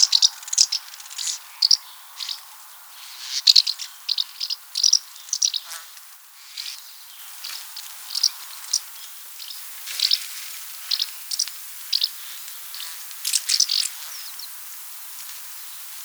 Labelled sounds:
Common House Martin (Delichon urbicum)